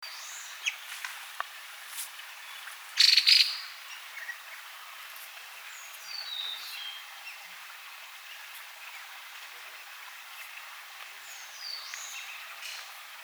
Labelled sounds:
Wayanad Laughingthrush (Pterorhinus delesserti)
- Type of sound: call, song
- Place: Kanthalloor, Idukki, Kerala, India
- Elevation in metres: 2100
- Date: 2018-02-06 08:00
- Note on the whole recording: Several trills and many contact calls (soft tic sounds) from five birds in dense undergrowth next to small rushing stream. Birds are about 4 to 5 meters distant from trail in Shola National Park. Sunny day with temperatures about 8 degrees C